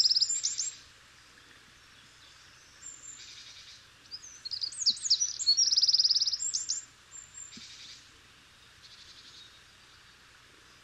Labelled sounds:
Eurasian Wren (Troglodytes troglodytes)
- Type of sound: song